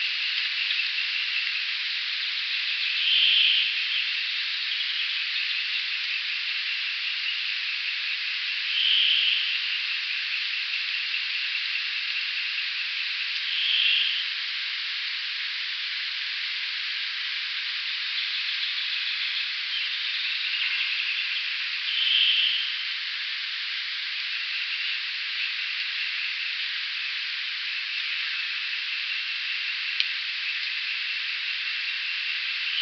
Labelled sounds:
Brambling (Fringilla montifringilla)
- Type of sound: call